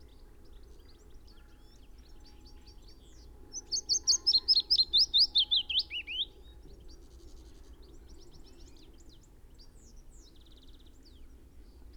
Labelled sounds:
Willow Warbler (Phylloscopus trochilus)
- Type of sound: song